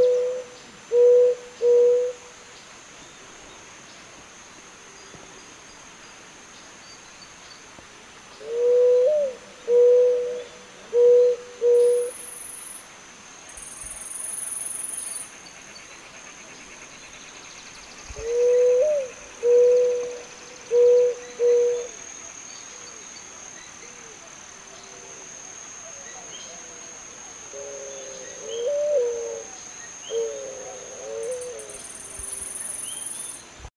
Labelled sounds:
Zenaida Dove (Zenaida aurita)
- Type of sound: song